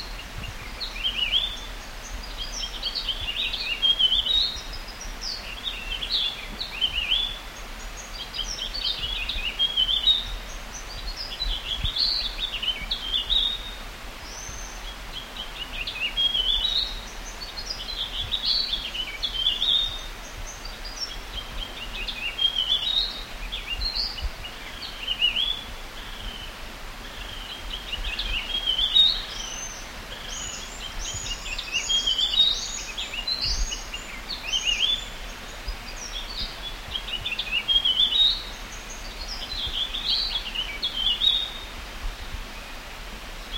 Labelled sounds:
Russet-crowned Warbler (Myiothlypis coronata)
- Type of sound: song